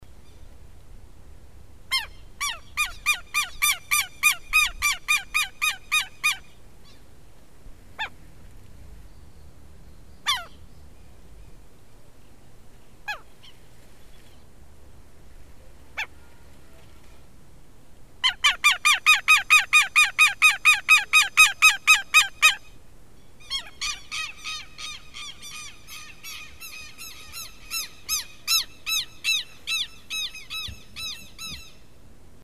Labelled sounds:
Southern Lapwing (Vanellus chilensis)
- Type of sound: alarm call
- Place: Atami beach - Pontal do Parana - Parana, Brazil
- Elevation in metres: 0
- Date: 2007-02-04 18:40